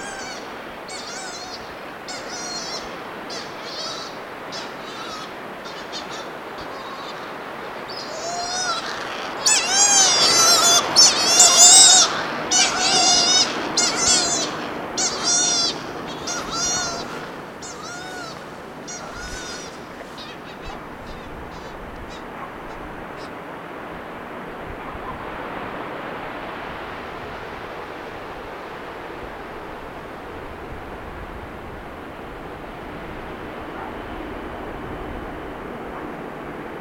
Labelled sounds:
Pink-footed Shearwater (Ardenna creatopus)
- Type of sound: call